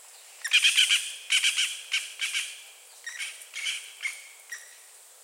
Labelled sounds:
Grey-headed Woodpecker (Picus canus)
- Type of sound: flight call
- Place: Machang, Beijing, China
- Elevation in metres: 480
- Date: 2023-08-24 12:10